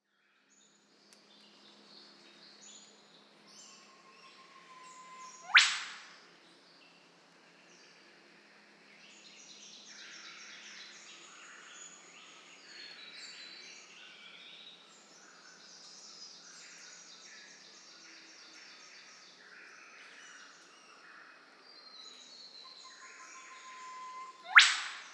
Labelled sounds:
Eastern Whipbird (Psophodes olivaceus)
- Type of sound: song
- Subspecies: lateralis
- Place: Mt Lewis, Queensland, Australia
- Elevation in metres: 550
- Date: 2017-01-19 10:30